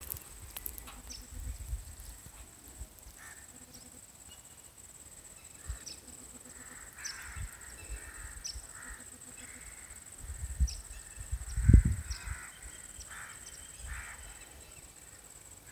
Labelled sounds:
Indian Silverbill (Euodice malabarica)
- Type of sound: call
- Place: Kadapa, Andhra Pradesh, India
- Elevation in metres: 160
- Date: 2019-06-01 18:00
- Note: A flock was preparing to roost by a thicket and started calling as they felt my presence